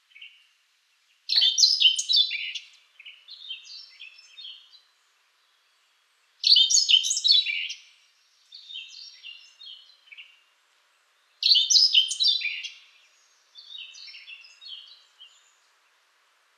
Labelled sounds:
Orange-billed Nightingale-Thrush (Catharus aurantiirostris)
- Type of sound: song